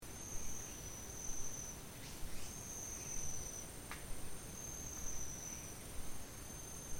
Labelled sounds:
Black-naped Monarch (Hypothymis azurea)
- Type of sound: song
- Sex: male
- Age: adult
- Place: Protection forest, eight point count on forest interior, Laos university demostration forest, Vientiane Prefecture, Laos
- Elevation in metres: 240
- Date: 2018-03-09 15:30
- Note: Male heard on forest interior in a bamboo-dominated forest with few emergent canopy trees and very close understory. He was very distant, so not idea or speculation about the foraging stratum. Recording distance was 50 meters or more. I amplified the cut